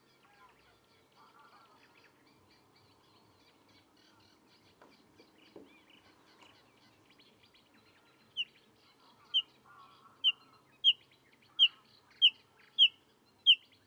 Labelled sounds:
Bluethroat (Luscinia svecica)
- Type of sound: song